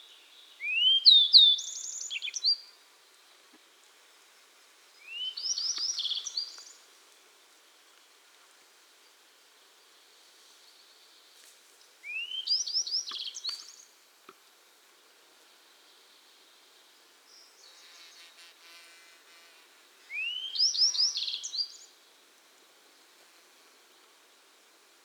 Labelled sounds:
Yellow-browed Bunting (Emberiza chrysophrys)
- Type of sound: song